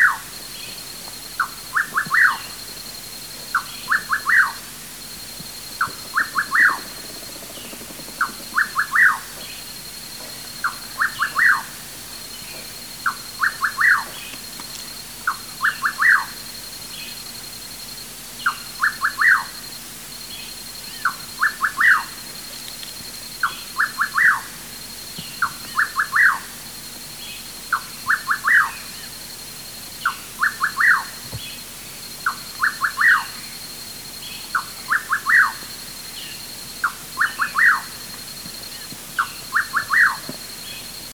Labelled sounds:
Rufous Nightjar (Antrostomus rufus)
- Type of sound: song